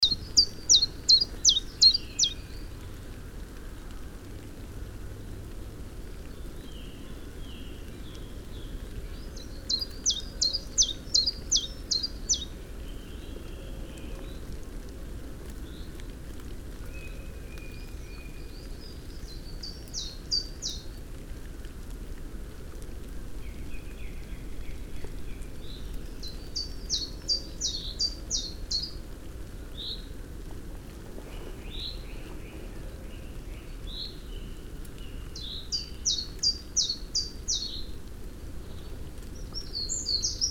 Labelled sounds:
Common Chiffchaff (Phylloscopus collybita)
- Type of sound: song
- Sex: male
- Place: Ryedale District (near West Heslerton), North Yorkshire, England, United Kingdom
- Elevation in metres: 160
- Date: 2012-04-07 06:43
- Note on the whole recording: Common Chiffchaff soundscape ... parabolic ... rain on the back of same